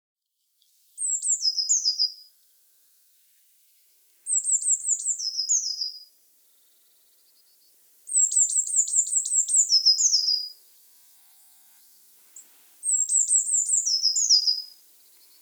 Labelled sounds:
Eurasian Blue Tit (Cyanistes caeruleus)
- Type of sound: song
- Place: Høsbjør, Ringsaker, County of Hedmark, Norway
- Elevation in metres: 150
- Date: 2018-03-10 16:35